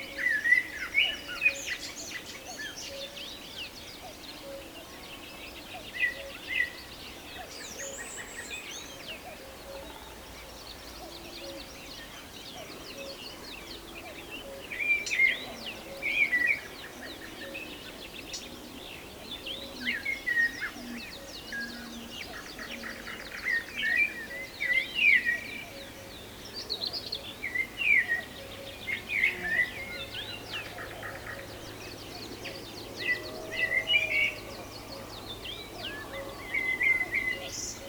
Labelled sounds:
Common Blackbird (Turdus merula)
- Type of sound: song